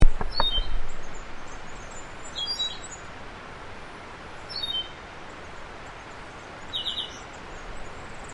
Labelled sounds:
Andean Solitaire (Myadestes ralloides)
- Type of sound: song
- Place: Gralarias Reserve at Northwest Ecuador, Ecuador
- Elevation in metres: 1750
- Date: 2011-04-17 06:36
- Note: Briefly dropping by the lek observation spot at the Angel Paz reserve